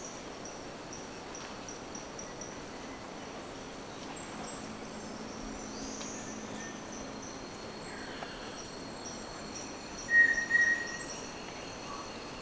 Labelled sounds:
Yellow-breasted Antpitta (Grallaria flavotincta)
- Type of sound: song
- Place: Reserva Natural río Ñambí, Vereda el Barro, Altaquer, Barbacoas, Nariño., Colombia
- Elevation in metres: 1350
- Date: 2014-01-27 07:13
- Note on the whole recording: From the same bird of NAMBI _1456.mp3 track. Distance: 40 m to mic. ID accurancy: 95%. Habitat: Low montane rain forest. Code: NAMBI _1457. TASCAM DR 100 MKII with Sennheiser ME 66